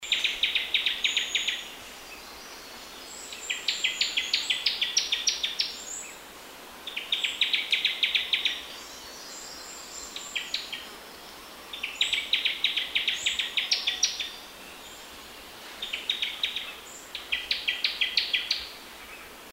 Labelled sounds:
Common Newtonia (Newtonia brunneicauda)
- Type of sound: song
- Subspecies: brunneicauda
- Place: Mantadia National Park, Moramanga, Toamasina, Madagascar
- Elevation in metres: 950
- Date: 2013-11-06 10:30